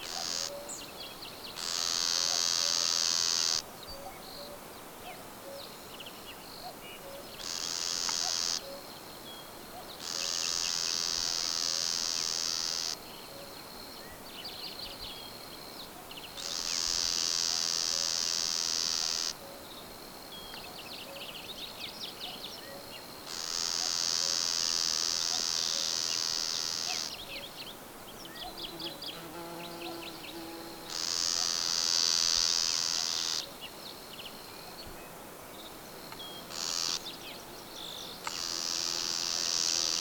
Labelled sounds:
Chinese Bush Warbler (Locustella tacsanowskia)
- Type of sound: song